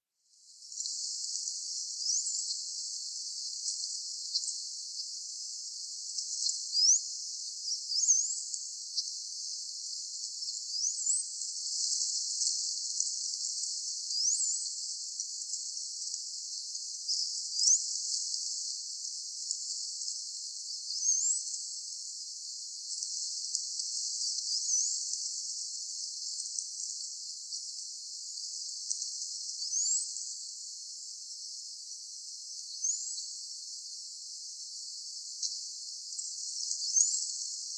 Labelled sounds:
Rufous-backed Inca Finch (Incaspiza personata)